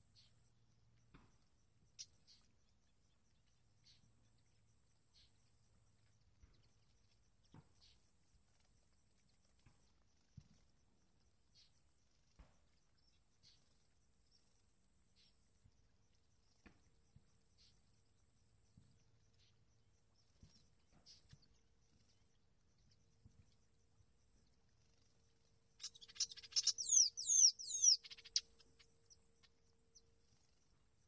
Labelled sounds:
Black-headed Weaver (Ploceus melanocephalus)